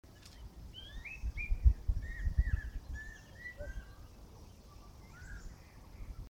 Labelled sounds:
Lesser Necklaced Laughingthrush (Garrulax monileger)
- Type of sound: call
- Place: Shanti Stupa, Pokhara, Nepal
- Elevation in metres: 1200
- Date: 2017-04-09 07:06